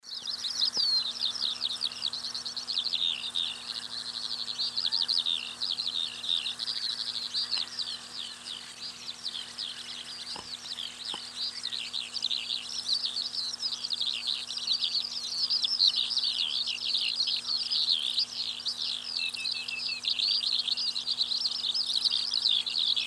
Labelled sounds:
Eurasian Skylark (Alauda arvensis)
- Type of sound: song
- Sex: male
- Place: Ekhirit-Bulagatsky District, Irkutskaya oblast', Russian Federation
- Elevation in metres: 500
- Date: 1993-06-27 13:30